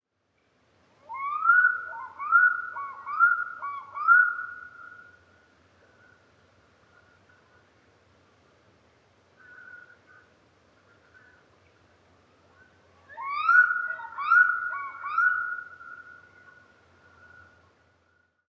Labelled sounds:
Black-throated Loon (Gavia arctica)
- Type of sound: call
- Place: Bådahällan, Umeå Municipality, Västerbotten County, Sweden
- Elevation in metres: 0
- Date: 2023-05-02 05:00